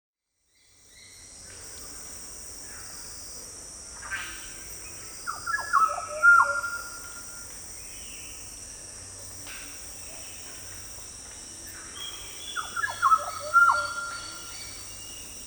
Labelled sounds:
Brown Oriole (Oriolus szalayi)
- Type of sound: song
- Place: near Malagufuk, Klasow Valley, Sorong, Papua Barat, Indonesia
- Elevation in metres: 100
- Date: 2019-08-18 08:00